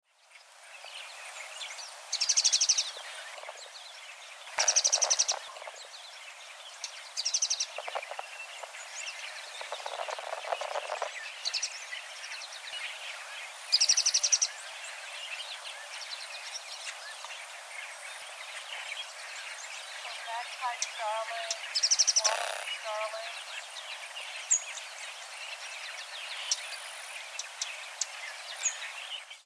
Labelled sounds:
Tsavo Sunbird (Cinnyris tsavoensis)
- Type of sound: call, flight call
- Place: Galana River area, Kenya
- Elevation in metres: 170
- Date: 2016-11-20 16:30